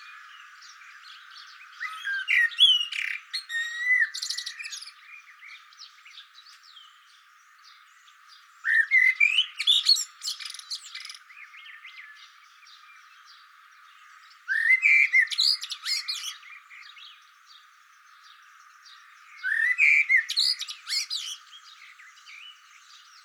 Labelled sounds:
Common Blackbird (Turdus merula)
- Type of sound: song